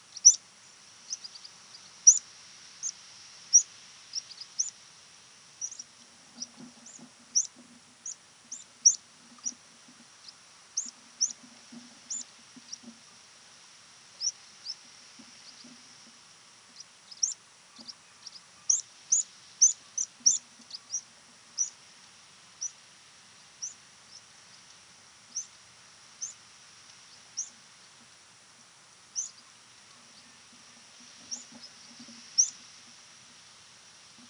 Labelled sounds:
European Rock Pipit (Anthus petrosus)
- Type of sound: flight call